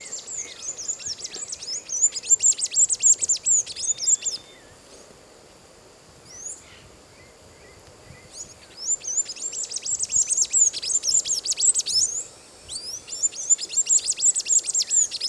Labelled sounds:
Palm Tanager (Thraupis palmarum)
- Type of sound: call, song
- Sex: male
- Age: adult, uncertain
- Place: Parque Nacional de Ilha Grande, São Jorge do Patrocínio, Paraná., Brazil
- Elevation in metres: 380
- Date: 2021-11-01 10:00